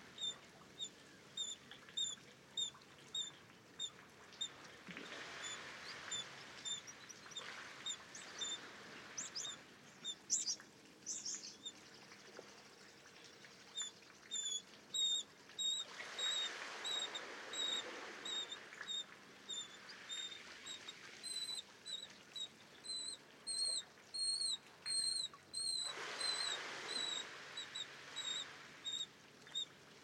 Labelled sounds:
Black Guillemot (Cepphus grylle)